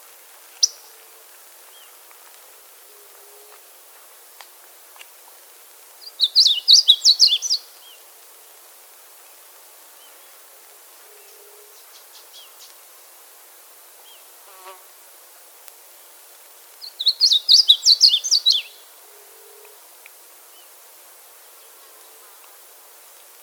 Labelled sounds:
Varied Bunting (Passerina versicolor)